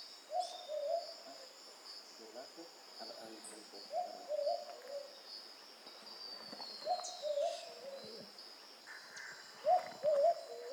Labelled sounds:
Plumbeous Pigeon (Patagioenas plumbea)